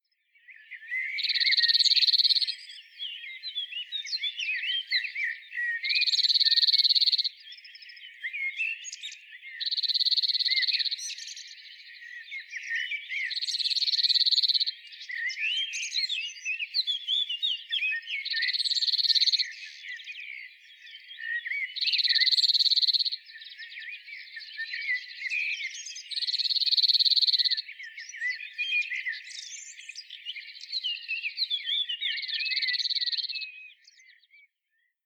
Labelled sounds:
Cirl Bunting (Emberiza cirlus)
- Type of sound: song
- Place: Châtenois, Bas-Rhin, Alsace, France
- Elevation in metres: 200
- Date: 2017-04-21 05:56